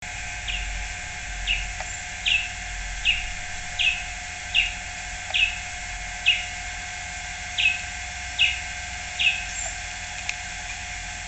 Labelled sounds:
Ruby-crowned Tanager (Tachyphonus coronatus)
- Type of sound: song
- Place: 09001 Coqueiro - São Lourenço do Sul, Rio Grande do Sul, Brazil
- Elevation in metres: 100
- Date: 2005-01-28